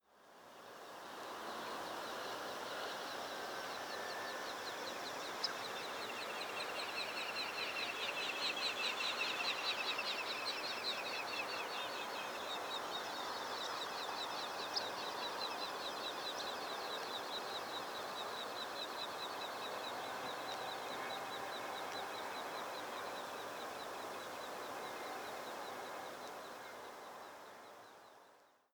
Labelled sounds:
Common Shelduck (Tadorna tadorna)
- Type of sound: nocturnal flight call
- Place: Tarnos, Landes, Nouvelle-Aquitaine, France
- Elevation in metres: 40
- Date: 2023-03-19 21:15